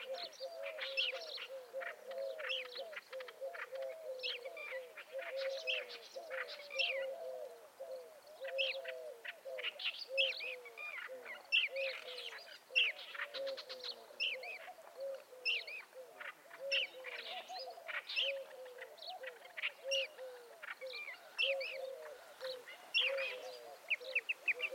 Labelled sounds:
Basra Reed Warbler (Acrocephalus griseldis)
- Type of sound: song